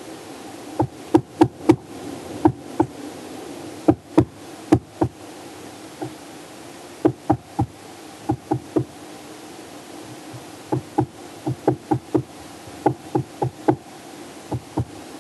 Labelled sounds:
Black Woodpecker (Dryocopus martius)
- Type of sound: drumming